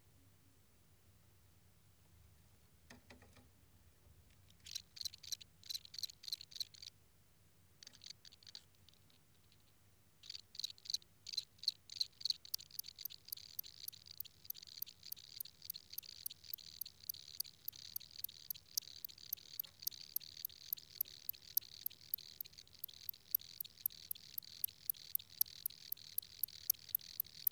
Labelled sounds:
Field Cricket (Gryllus campestris)
- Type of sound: courtship song